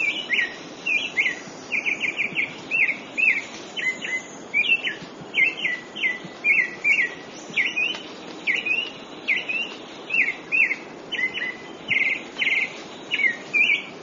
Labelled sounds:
Chestnut-bellied Thrush (Turdus fulviventris)
- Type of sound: song